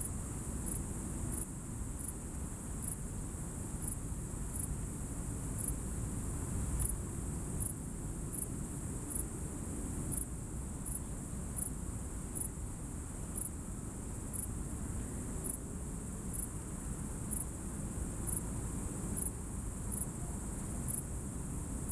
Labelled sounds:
Dark Bush-cricket (Pholidoptera griseoaptera)
- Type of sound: calling song